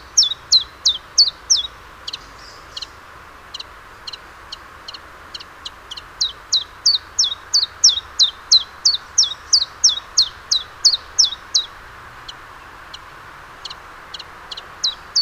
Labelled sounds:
Common Chiffchaff (Phylloscopus collybita)
- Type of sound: song